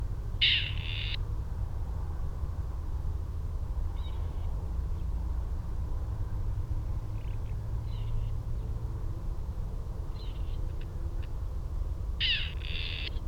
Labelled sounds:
Grey Partridge (Perdix perdix)
- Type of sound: call
- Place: Ryedale District (near Helperthorpe), North Yorkshire, England, United Kingdom
- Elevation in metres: 80
- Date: 2009-01-21
- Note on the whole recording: Grey partridge call ... not filtered ... parabolic ... traffic noise ... recorded at dusk ... time edited